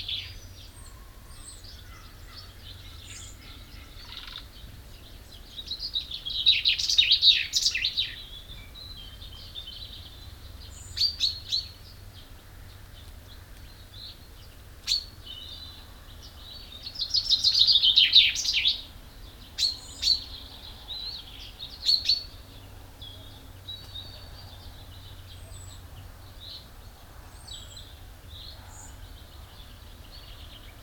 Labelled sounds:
Common Chaffinch (Fringilla coelebs)